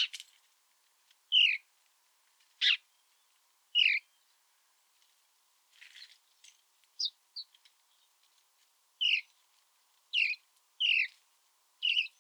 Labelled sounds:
House Sparrow (Passer domesticus)